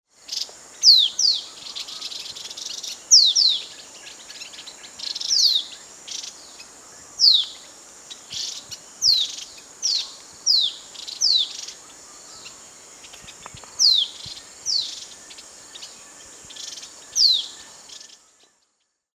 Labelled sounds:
Striated Yuhina (Staphida castaniceps)
- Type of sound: call, song
- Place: Nabang, Old Banyan Tree, Yunnan Sheng, China
- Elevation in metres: 850
- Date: 2008-05-29 16:55